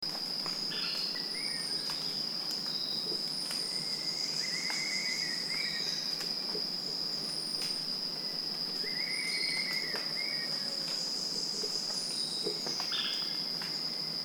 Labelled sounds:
Bright-rumped Attila (Attila spadiceus)
- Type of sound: call
- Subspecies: uropygiatus
- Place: Porto Seguro, Bahia, Brazil
- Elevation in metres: 80
- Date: 2014-09-18 07:00
- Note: FCF01297 - Fonoteca Casa da Floresta